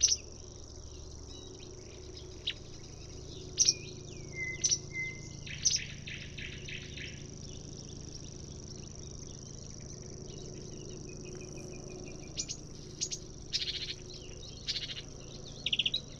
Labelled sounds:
Marsh Warbler (Acrocephalus palustris)